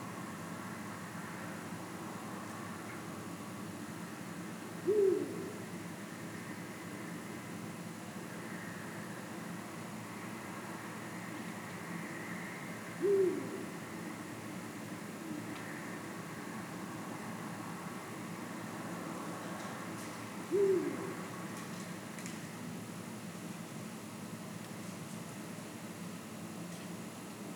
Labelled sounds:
Eurasian Eagle-Owl (Bubo bubo)
- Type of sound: song